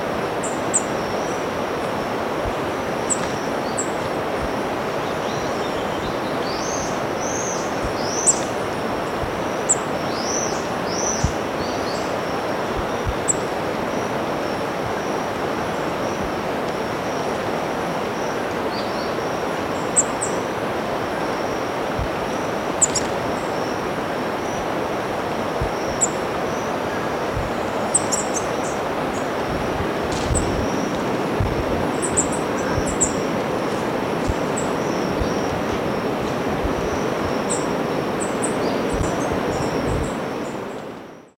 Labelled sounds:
Saffron-crowned Tanager (Tangara xanthocephala)
- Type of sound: call